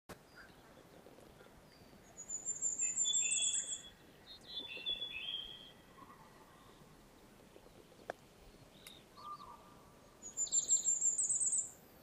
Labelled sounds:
Common Firecrest (Regulus ignicapilla)
- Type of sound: song
- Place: Oder-Spree (near Storkow (Mark)), Brandenburg, Germany
- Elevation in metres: 50
- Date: 2015-04-06 09:00